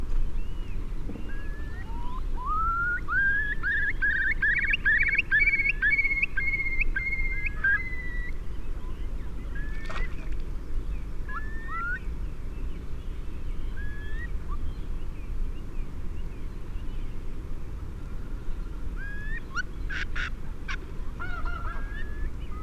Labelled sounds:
Eurasian Curlew (Numenius arquata)
- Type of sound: alarm call, call, song
- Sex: female, male
- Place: Dervaig, Argyll and Bute, United Kingdom
- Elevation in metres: 0
- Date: 2009-04-27 20:58
- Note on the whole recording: Curlew calls ... not filtered ... parabolic